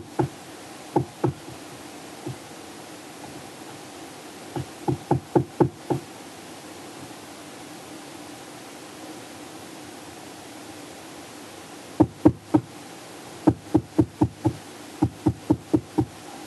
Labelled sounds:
Black Woodpecker (Dryocopus martius)
- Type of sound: drumming